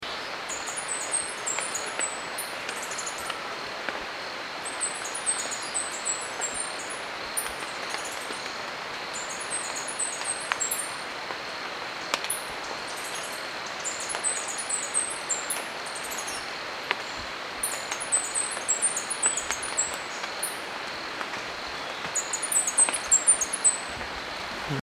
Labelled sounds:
Orange-billed Sparrow (Arremon aurantiirostris)
- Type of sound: song
- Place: Wilson Botanical Garden, Las Cruces, Puntaneras, Costa Rica
- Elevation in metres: 1200
- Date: 2019-07-25 07:00